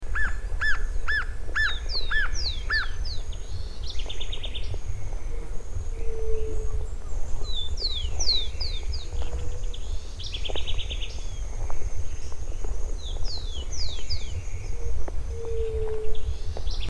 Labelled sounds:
Rufous-collared Sparrow (Zonotrichia capensis)
- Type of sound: song
- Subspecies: subtorquata
- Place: Forestal Belga (Cruce Caballero), San Pedro, Misiones, Argentina
- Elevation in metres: 420
- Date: 2019-10-11 10:00
- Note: BLL516-25 "AVES ARGENTINAS/AOP Inventario Fauna"